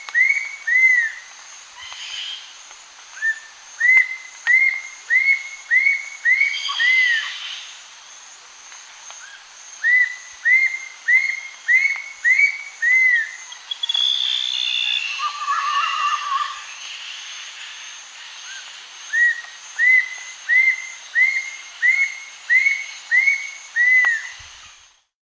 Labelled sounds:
White-eyed Attila (Attila bolivianus)
- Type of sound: song